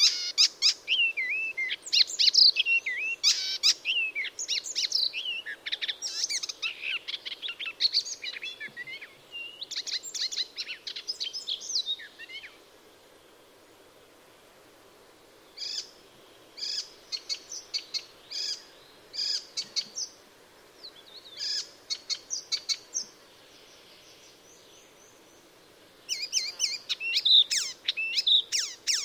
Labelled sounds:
Icterine Warbler (Hippolais icterina)
- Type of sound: song